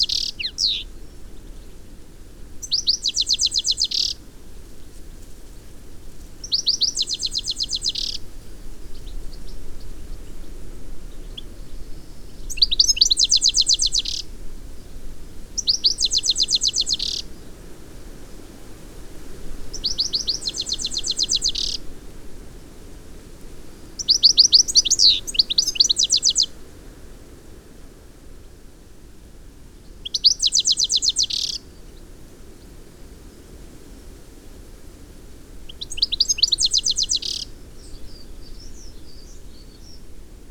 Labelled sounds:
European Goldfinch (Carduelis carduelis)
- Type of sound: song
- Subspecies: carduelis
- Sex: male
- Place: Ryedale District (near Helperthorpe), North Yorkshire, England, United Kingdom
- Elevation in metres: 80
- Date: 2011-07-24 06:37
- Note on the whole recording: Goldfinch song ... not filtered ... parabolic ... windy